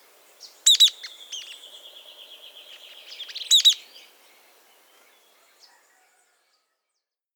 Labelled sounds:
Mouse-colored Tyrannulet (Phaeomyias murina)
- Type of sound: call
- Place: Mana Dulce, Cundinamarca, Colombia
- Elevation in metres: 380
- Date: 2020-06-25 08:30